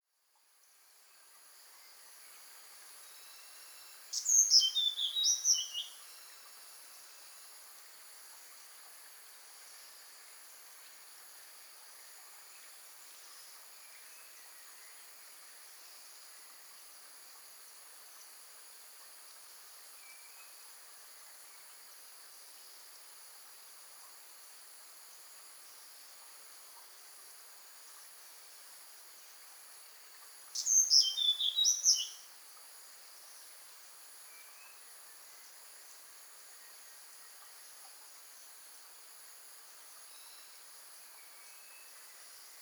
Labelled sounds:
Hainan Blue Flycatcher (Cyornis hainanus)
- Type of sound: song
- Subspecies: hainanus
- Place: Cat Tien National Park, Đồng Nai, Vietnam
- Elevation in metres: 150
- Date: 2022-09-23 17:00